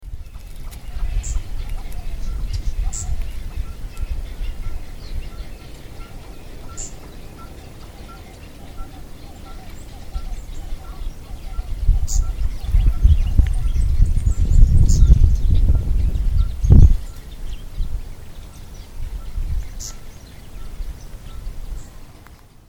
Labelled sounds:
Tawny-flanked Prinia (Prinia subflava)
- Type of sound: call
- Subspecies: subflava
- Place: Zam area, Burkina Faso
- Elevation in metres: 280
- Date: 2011-05-15 08:30